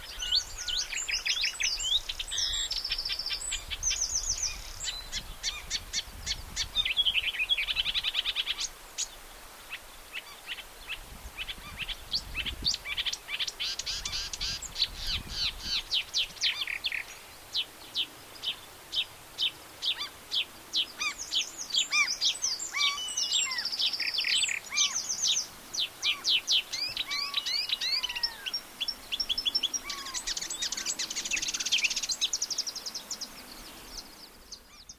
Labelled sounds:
Marsh Warbler (Acrocephalus palustris)
- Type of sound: Song